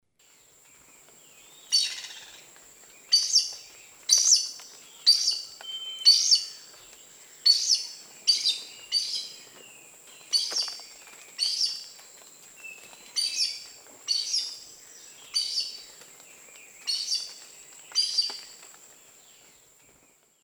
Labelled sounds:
Stripe-billed Aracari (Pteroglossus sanguineus)
- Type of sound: call, calls
- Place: Esmeraldas: Playa de Oro, village and vicinity, Río Santiago, Ecuador
- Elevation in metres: 70
- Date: 1997-04-16